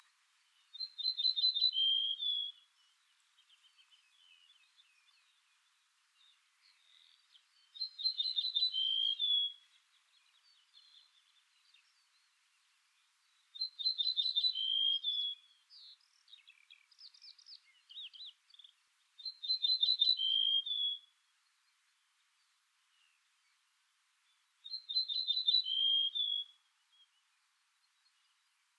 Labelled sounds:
Ortolan Bunting (Emberiza hortulana)
- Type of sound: song
- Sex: male
- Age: adult
- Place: Lindow (LOS), Abzweig (near Friedland), Brandenburg, Germany
- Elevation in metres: 60
- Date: 2023-05-18 08:18